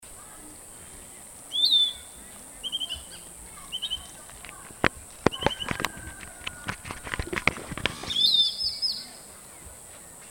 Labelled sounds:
Piratic Flycatcher (Legatus leucophaius)
- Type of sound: song
- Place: Camino Rus rus hacia Mábita, Gracias a Dios, Honduras
- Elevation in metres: 110
- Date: 2016-03-26 15:30